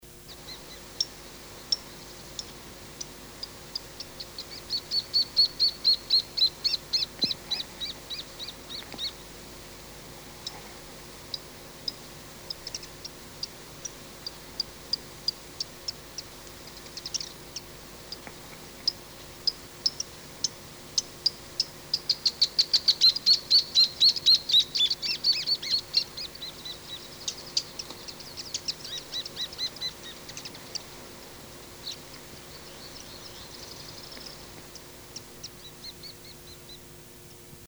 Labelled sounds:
Streak-fronted Thornbird (Phacellodomus striaticeps)
- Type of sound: call, song
- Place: Oruro: Callipampa, Bolivia
- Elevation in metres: 3680
- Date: 1984-01-06